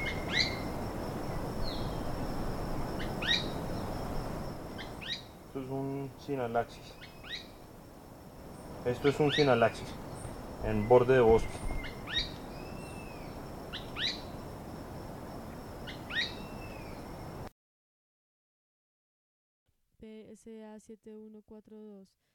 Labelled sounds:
Azara's Spinetail (Synallaxis azarae)